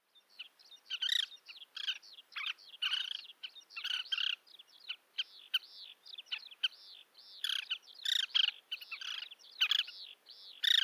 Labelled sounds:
Oriental Pratincole (Glareola maldivarum)
- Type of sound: alarm call
- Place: That Luang Tai, Vientiane Prefecture, Laos
- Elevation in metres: 170
- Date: 2020-05-06 07:00
- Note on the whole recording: calls near small breeding colony